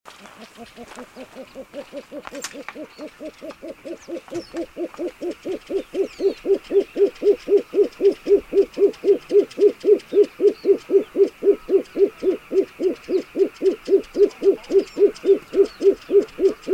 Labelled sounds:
Speckled Pigeon (Columba guinea)
- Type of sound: song
- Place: Bilen Lodge, Afar Zone 3, Afar, Ethiopia
- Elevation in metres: 750
- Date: 2015-01-09 06:53